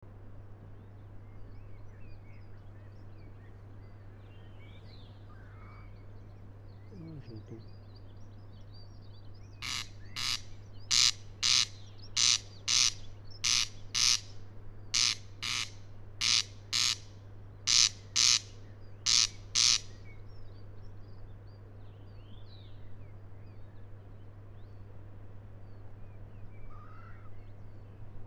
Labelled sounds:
Corn Crake (Crex crex)
- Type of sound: song
- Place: Mtskheta-Mtianeti, Georgia
- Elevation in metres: 1900
- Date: 2009-05-30 09:00